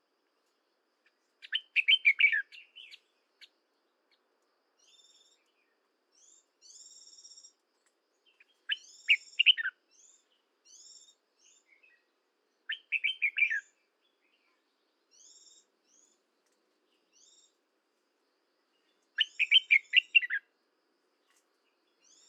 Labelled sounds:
Red-whiskered Bulbul (Pycnonotus jocosus)
- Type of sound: song
- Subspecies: jocosus
- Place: Pak Sha O, Sai Kung District, New Territories, Hong Kong, China
- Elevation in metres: 70
- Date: 2017-10-14 09:00
- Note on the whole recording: Village area surrounded by forest and agriculture. Normalised, 8dB NR, 12dB HP 500Hz